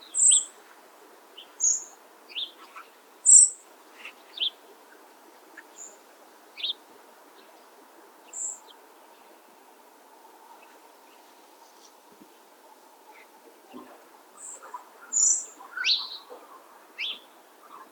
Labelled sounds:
Common Blackbird (Turdus merula)
- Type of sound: call